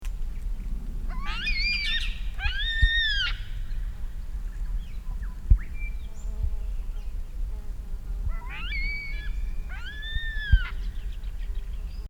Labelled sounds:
Yellow-tailed Black Cockatoo (Zanda funerea)
- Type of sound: flight call
- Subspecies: funerea
- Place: Mogo Creek, Yengo National Park, New South Wales, Australia
- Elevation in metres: 240